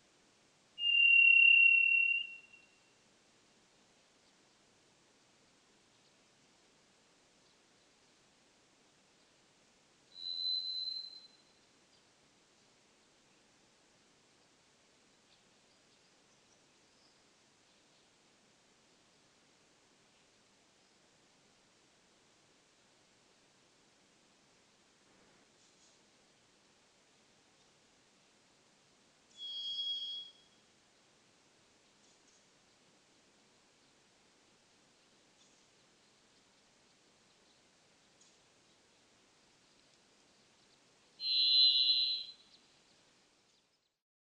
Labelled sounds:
Varied Thrush (Ixoreus naevius)
- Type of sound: song